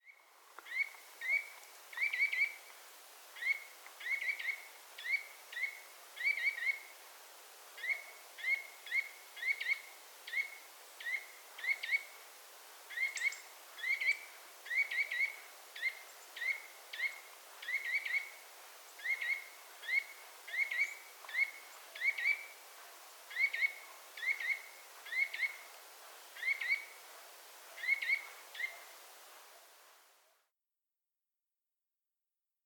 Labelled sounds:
Eurasian Nuthatch (Sitta europaea)
- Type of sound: call
- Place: Tyresta National Park, Sweden
- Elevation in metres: 70
- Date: 2021-02-06 10:30
- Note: Lone bird calling from spruce